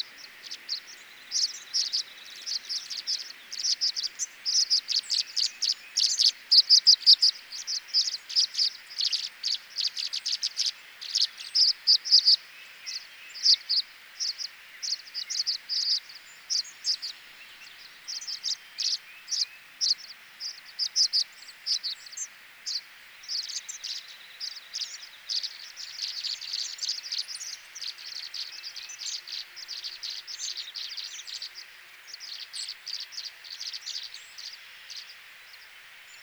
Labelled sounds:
Tree Swallow (Tachycineta bicolor)
- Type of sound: song